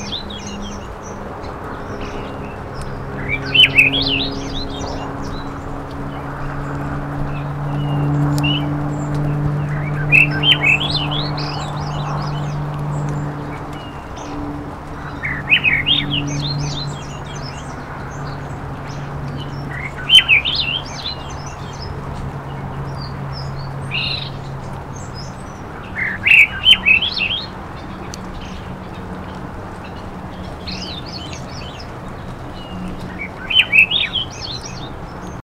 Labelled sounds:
Swainson's Thrush (Catharus ustulatus)